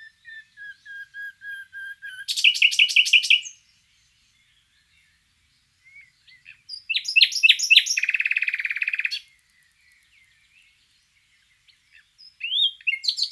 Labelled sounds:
Common Nightingale (Luscinia megarhynchos)
- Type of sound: song